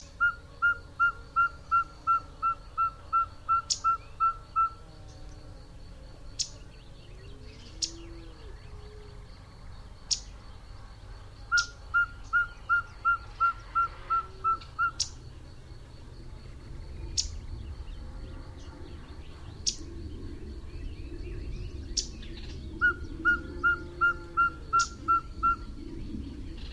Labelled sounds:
Colima Pygmy Owl (Glaucidium palmarum)
- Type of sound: song
- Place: San Pedro La Junta, Puebla, Mexico
- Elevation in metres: 1100
- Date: 2016-07-15 09:30